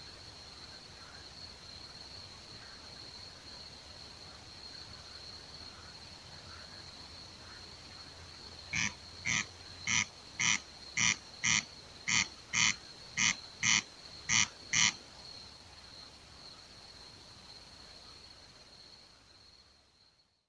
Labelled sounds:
Corn Crake (Crex crex)
- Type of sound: song